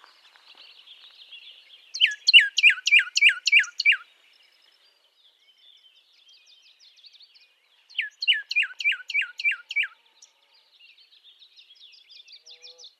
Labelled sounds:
Pyrrhuloxia (Cardinalis sinuatus)
- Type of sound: song